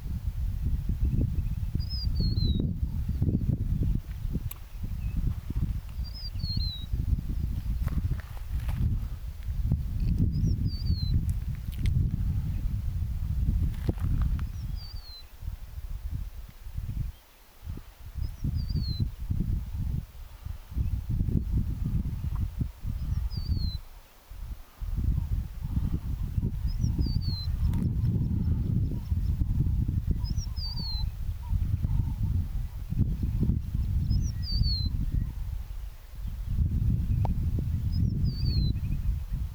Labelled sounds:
Rufous-naped Lark (Mirafra africana)
- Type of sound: call